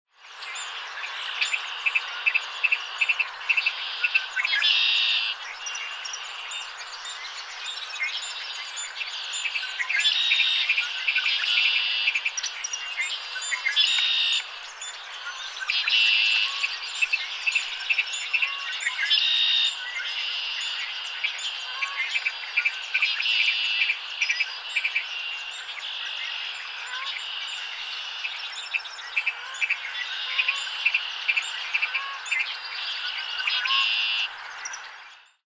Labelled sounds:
Virginia Rail (Rallus limicola)
- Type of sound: song
- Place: Lower Moreland (near Huntingdon Valley), Montgomery, Pennsylvania, United States
- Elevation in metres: 40
- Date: 2014-04-28 05:40